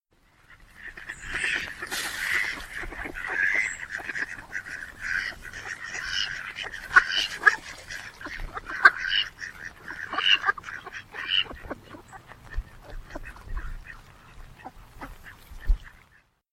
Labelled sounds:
Mallard (Anas platyrhynchos)
- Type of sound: call
- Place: Südpark, Recklinghausen, Nordrhein-Westfalen, Germany
- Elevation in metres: 50
- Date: 2014-11-16 15:17